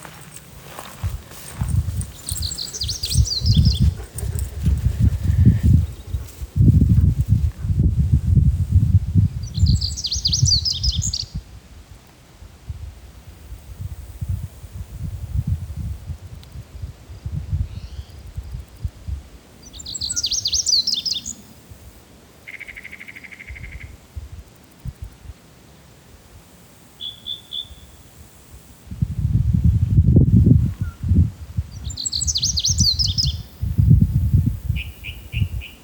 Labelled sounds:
Lazuli Bunting (Passerina amoena)
- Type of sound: song